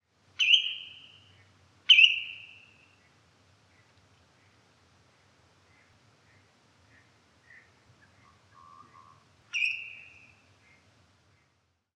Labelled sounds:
Spotted Redshank (Tringa erythropus)
- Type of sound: flight call
- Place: Fårskäret, Nordmaling Municipality, Västerbottens län, Sweden
- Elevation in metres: 0
- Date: 2023-05-03 18:00